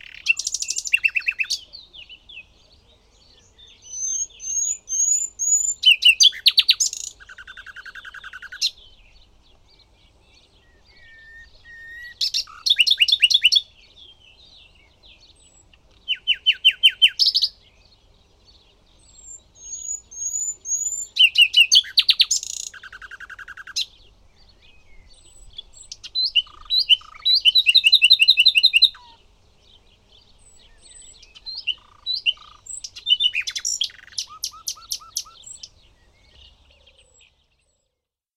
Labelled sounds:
Common Nightingale (Luscinia megarhynchos)
- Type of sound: song